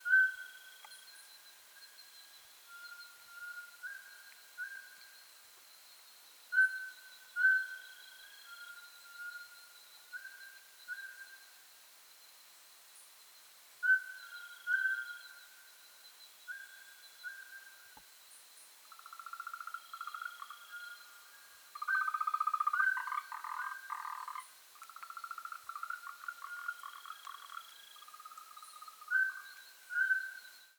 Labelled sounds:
Mountain Scops Owl (Otus spilocephalus)
- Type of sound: song
- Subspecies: hambroecki
- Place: Dahua Road, Zhuqi Township, Chiayi County, Taiwan Province, Taiwan
- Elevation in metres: 1100
- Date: 2017-03-07 03:00